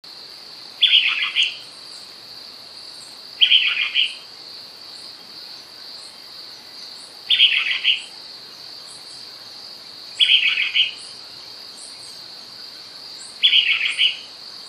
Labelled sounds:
Lesser Elaenia (Elaenia chiriquensis)
- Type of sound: song
- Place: Santa Rita do Novo Destino, Goiás, Chácara Jayrson, Brazil
- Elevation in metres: 500
- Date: 2018-11-17 7:37